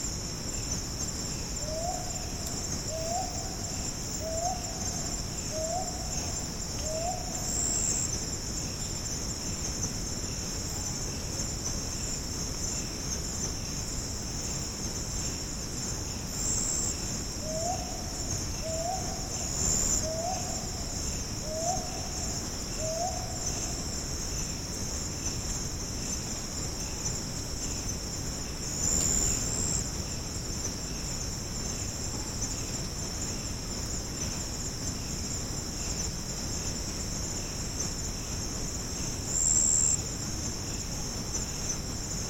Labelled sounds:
Hume's Hawk-Owl (Ninox obscura)
- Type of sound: call
- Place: Chidiya Tapu, South Andaman, Andaman and Nicobar Islands, India
- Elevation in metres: 50
- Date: 2017-02-08 01:30
- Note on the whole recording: quite active all night